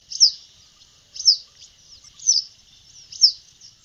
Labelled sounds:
Western Yellow Wagtail (Motacilla flava)
- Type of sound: flight call
- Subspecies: beema
- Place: Jahara pool reserve, Kuwait
- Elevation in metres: 0
- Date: 2008-04-06 07:00